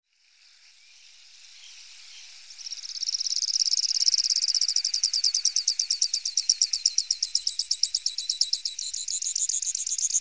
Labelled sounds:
Grassland Yellow Finch (Sicalis luteola)
- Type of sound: song
- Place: PN Lago Puelo, Chubut, Argentina